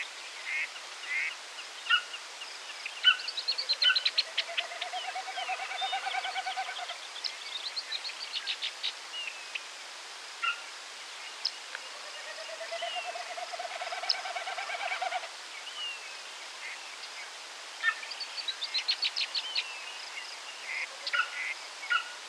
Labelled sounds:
Golden Eagle (Aquila chrysaetos)
- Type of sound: call